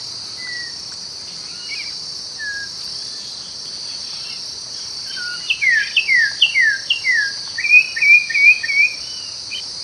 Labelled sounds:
Orange-backed Troupial (Icterus croconotus)
- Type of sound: call, song
- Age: adult
- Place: Goiânia, Elevatória de Água Bruta Meia Ponte, Goiás, Brazil
- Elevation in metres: 700
- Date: 2021-05-08 8:51
- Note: Um bando de 4 indivíduos procurando alimento entre os galhos das árvores